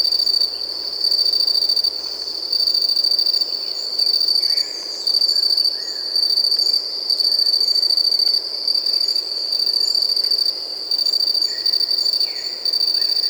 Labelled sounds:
Short-tailed Antthrush (Chamaeza campanisona)
- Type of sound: song